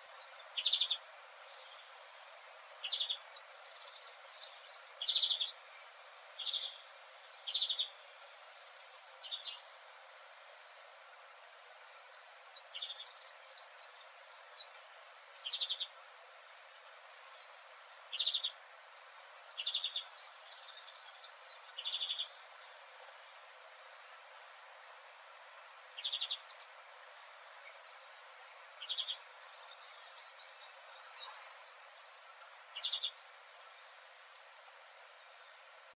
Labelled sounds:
European Robin (Erithacus rubecula)
- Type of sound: song
- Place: Penha Longa, Sintra, Lisboa, Portugal
- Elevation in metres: 160
- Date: 2018-03-08 07:00